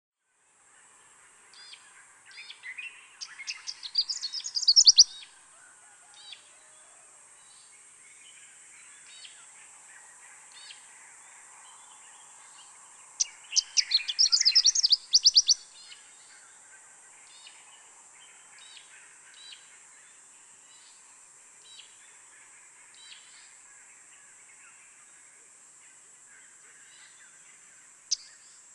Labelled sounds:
White-bellied Sunbird (Cinnyris talatala)
- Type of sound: song
- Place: Popa Falls, Namibia
- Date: 2016-11-19 5:15